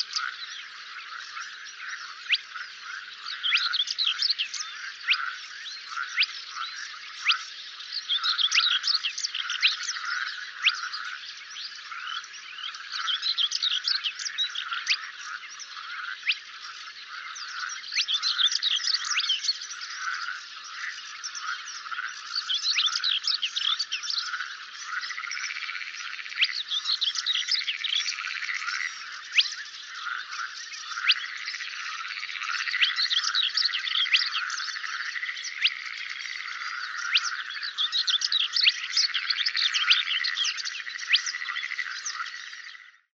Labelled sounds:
Spotted Crake (Porzana porzana)
- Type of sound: song